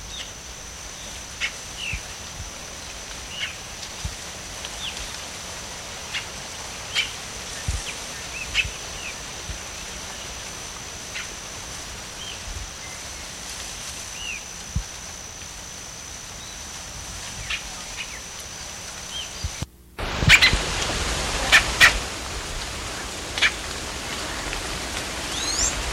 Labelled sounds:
Scarlet-throated Tanager (Compsothraupis loricata)
- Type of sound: call?